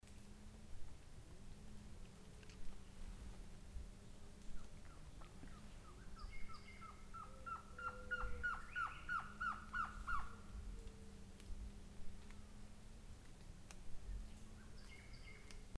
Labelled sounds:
Surucua Trogon (Trogon surrucura)
- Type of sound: song
- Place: Prefectura de Garabí, Corrientes, Argentina
- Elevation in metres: 40
- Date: 2011-07-22 07:00